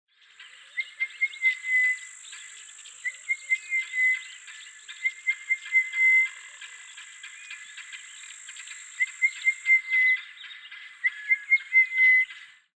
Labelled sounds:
Orange-breasted Bushshrike (Chlorophoneus sulfureopectus)
- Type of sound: song
- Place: Okavango river area, Rundu, Namibia
- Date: 2016-11-17 8:00